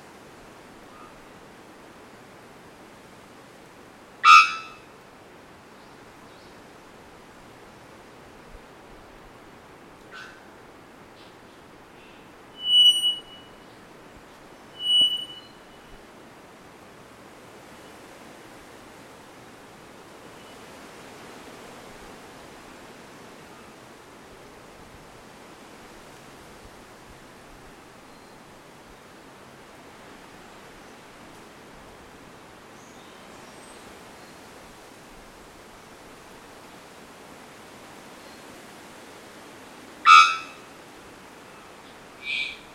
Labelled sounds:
Three-wattled Bellbird (Procnias tricarunculatus)
- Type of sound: song